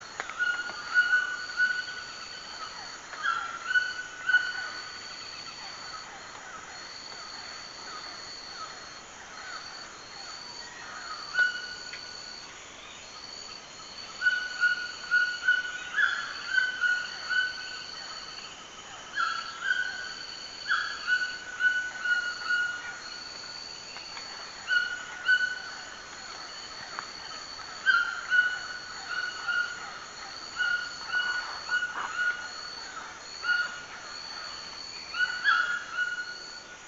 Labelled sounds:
White-throated Toucan (Ramphastos tucanus)
- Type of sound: song
- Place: Puerto Ajacucho, Venezuela
- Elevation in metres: 160
- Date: 2011-03-24 07:30